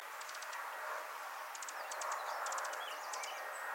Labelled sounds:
Purple-collared Woodstar (Myrtis fanny)
- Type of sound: flight call
- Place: Distrito Metropolitano de Quito, Pichincha, Ecuador
- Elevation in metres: 2000
- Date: 2013-03-13 07:30
- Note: Shrubby landscape with Dodonea viscosea